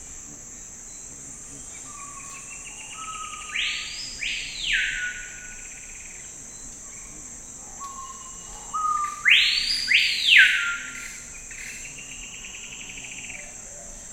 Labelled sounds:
Screaming Piha (Lipaugus vociferans)
- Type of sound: song